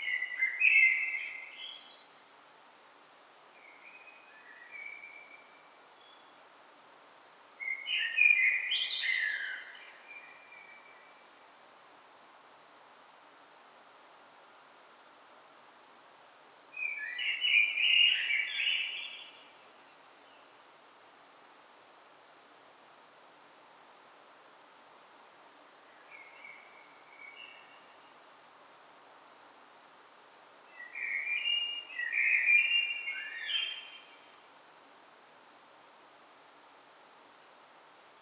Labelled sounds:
Common Blackbird (Turdus merula)
- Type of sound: song